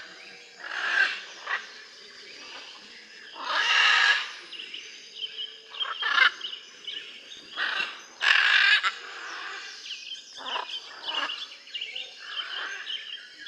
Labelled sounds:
Blue-and-yellow Macaw (Ara ararauna)
- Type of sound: call